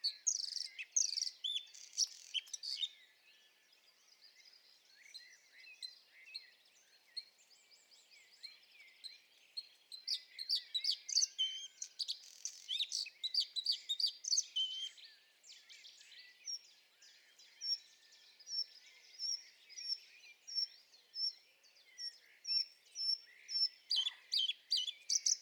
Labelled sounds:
Bluethroat (Luscinia svecica)
- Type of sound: song